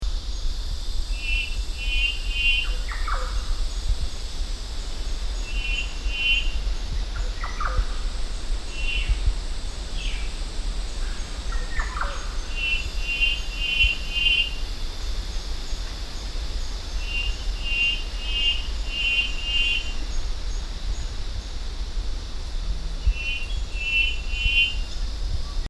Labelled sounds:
Frill-necked Monarch (Arses lorealis)
- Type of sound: song
- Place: Iron Range National Park, QLD, Australia
- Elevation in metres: 100